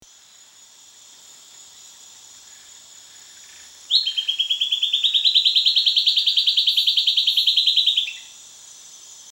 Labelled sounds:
Silvered Antbird (Sclateria naevia)
- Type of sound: song
- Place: Leticia, Amazonas, Colombia
- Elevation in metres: 90
- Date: 2018-02-16 09:30